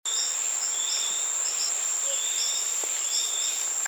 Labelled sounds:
Plum-throated Cotinga (Cotinga maynana)
- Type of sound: song?
- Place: Portillo, S of Iberia, Madre de Dios, Peru
- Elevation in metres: 300
- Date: 2011-11-16 09:20
- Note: Natural vocalization from unseen bird (ID assumed based on presence of C. maynana, but C. cayana may not be safely ruled out). In open-canopy terra firme forest by vein of Guadua bamboo